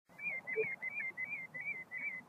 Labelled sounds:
Common Redshank (Tringa totanus)
- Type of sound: call
- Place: Oder-Spree (near Storkow (Mark)), Brandenburg, Germany
- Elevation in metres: 40
- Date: 2019-04-10 05:07